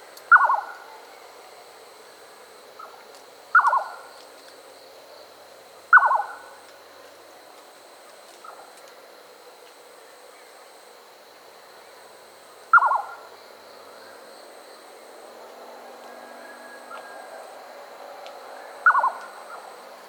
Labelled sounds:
Jerdon's Nightjar (Caprimulgus atripennis)
- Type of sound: song